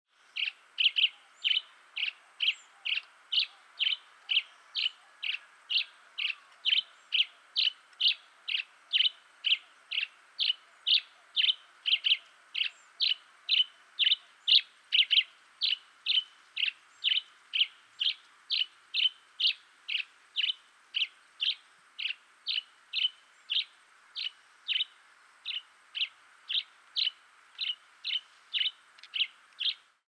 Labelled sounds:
Sahel Bush Sparrow (Gymnoris dentata)
- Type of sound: song
- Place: Gibe gorge area, Ethiopia
- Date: 2015-12-19 16:00